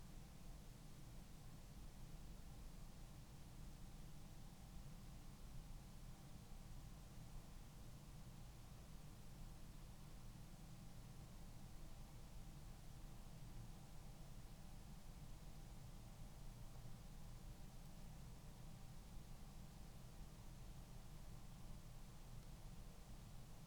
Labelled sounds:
Tawny Owl (Strix aluco)